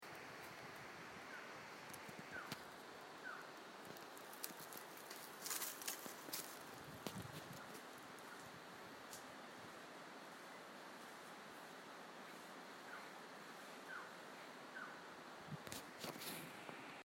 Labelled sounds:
Malabar Trogon (Harpactes fasciatus)
- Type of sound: call
- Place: Virdi, North Goa, Goa, India
- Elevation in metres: 600
- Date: 2017-12-24 12:00